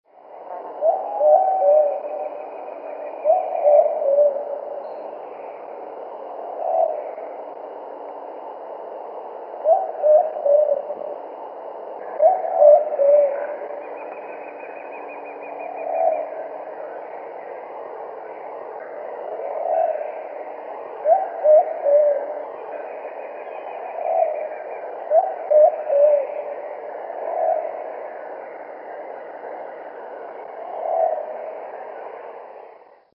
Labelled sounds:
Plumbeous Pigeon (Patagioenas plumbea)
- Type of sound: song
- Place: Currupira das Araras, Pantanal, MG, Brazil
- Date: 1995-09-25